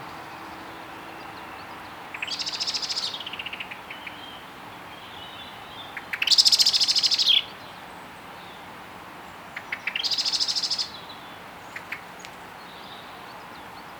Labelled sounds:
Common Blackbird (Turdus merula)
- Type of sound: call
- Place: Gemeinde Schlins (near Schlins), Feldkirch, Vorarlberg, Austria
- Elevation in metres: 550
- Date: 2021-02-22 17:05
- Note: unattended recording, from 17:00 - 18:00, often very noisy (chain saw, moped), garden, tree with "very interesting" hollow for a nest site (last year nest site of a Marsh Tit), this year Marsh Tit, Blue Tit and Great Tit come to see